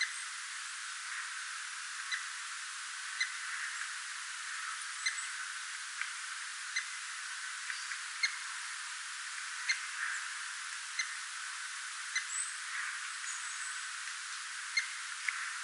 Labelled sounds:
Grey-headed Woodpecker (Picus canus)
- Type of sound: call